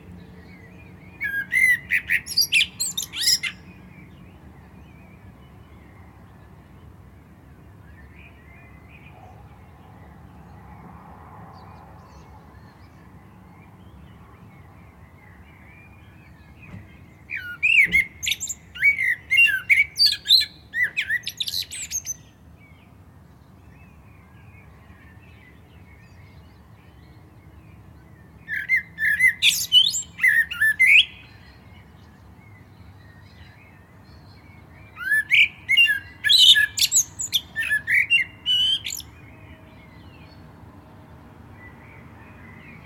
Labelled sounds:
Common Blackbird (Turdus merula)
- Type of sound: song